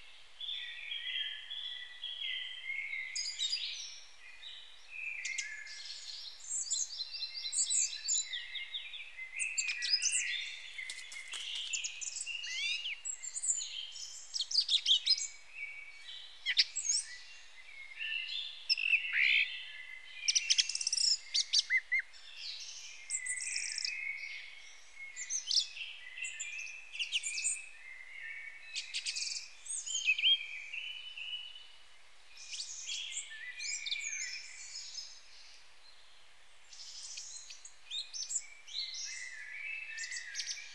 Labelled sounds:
Song Thrush (Turdus philomelos)
- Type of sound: song